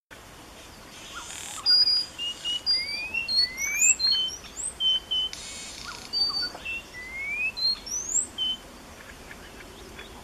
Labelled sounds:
Dark-backed Weaver (Ploceus bicolor)
- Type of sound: song
- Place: Port Alfred, Western District, Eastern Cape, South Africa
- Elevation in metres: 0
- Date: 2014-06-24 10:56